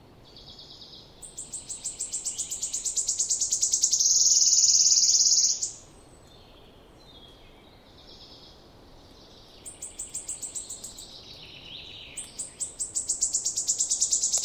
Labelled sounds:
Wood Warbler (Phylloscopus sibilatrix)
- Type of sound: song